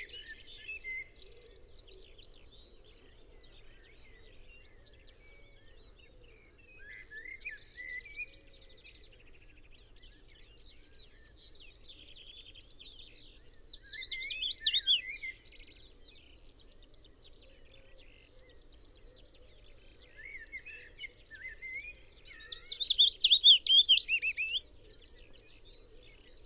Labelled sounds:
Willow Warbler (Phylloscopus trochilus)
- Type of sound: song